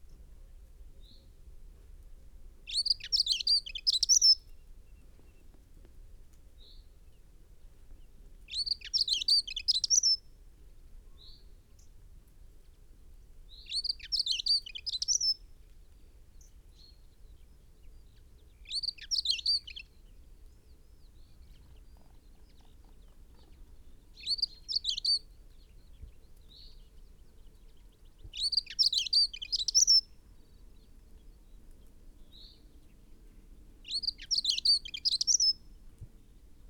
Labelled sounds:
Dunnock (Prunella modularis)
- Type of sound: call
- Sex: male
- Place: Ryedale District (near Helperthorpe), North Yorkshire, England, United Kingdom
- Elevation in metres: 80
- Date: 2014-03-11 06:48